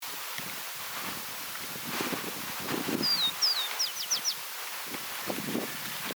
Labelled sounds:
Rufous-collared Sparrow (Zonotrichia capensis)
- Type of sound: song
- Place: R16-Strobel Plateau, Santa Cruz Province, Argentina
- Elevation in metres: 1000
- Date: 2019-02-02 12:30
- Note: About 60ft away on cliffs surrounding lagoon